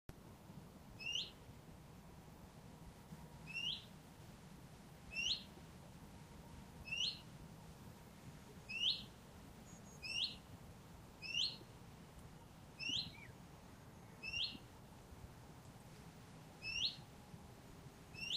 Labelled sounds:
Willow Warbler (Phylloscopus trochilus)
- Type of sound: call
- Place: Oder-Spree (near Spreenhagen), Brandenburg, Germany
- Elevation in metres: 40
- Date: 2015-07-19 06:25